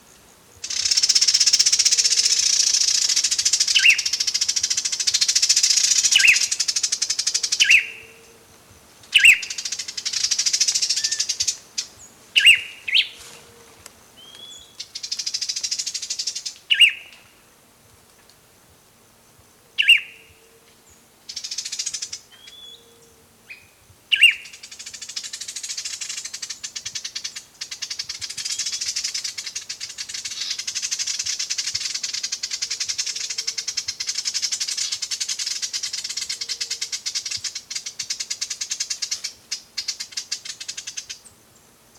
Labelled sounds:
Fawn-breasted Wren (Cantorchilus guarayanus)
- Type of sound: call, song
- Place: Transpantaneira, Mato Grosso, Brazil
- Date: 2005-07-28 11:00
- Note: ID certainty 100%. (Archiv. tape 376 side B track 30 seq. A)